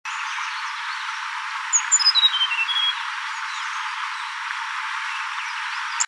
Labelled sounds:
Indochinese Blue Flycatcher (Cyornis sumatrensis)
- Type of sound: song
- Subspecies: indochina
- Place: Phong Nha-Ke Bang National Park, Vietnam
- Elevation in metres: 130
- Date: 2023-03-07 08:15